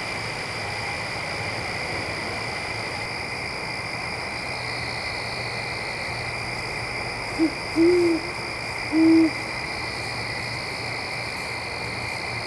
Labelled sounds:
Great Horned Owl (Bubo virginianus)
- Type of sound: call